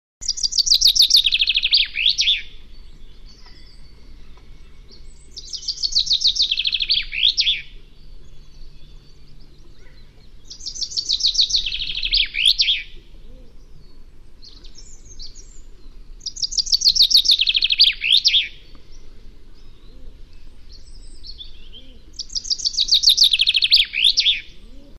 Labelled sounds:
Common Chaffinch (Fringilla coelebs)
- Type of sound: song
- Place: Lokkevika, Sarpsborg, Ostfold, Norway
- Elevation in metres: 10
- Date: 2005-05-01